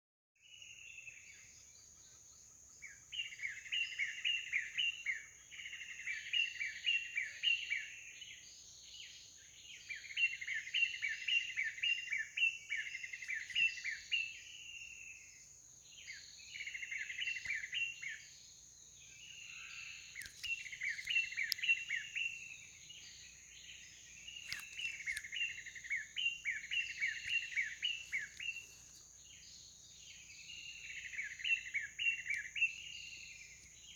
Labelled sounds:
Rufous-tailed Tailorbird (Orthotomus sericeus)
- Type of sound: song
- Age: adult
- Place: Teluk Meranti, Kabupaten Pelalawan, Riau, Indonesia
- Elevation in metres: 30
- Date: 2021-11-17 07:30
- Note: Bird seen first then call heard from behind the bush